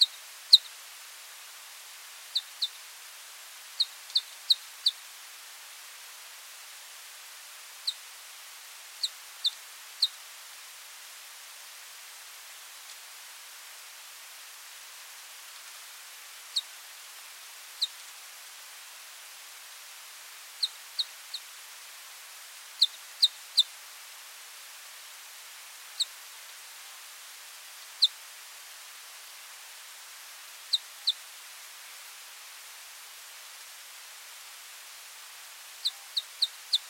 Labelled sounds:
Long-tailed Widowbird (Euplectes progne)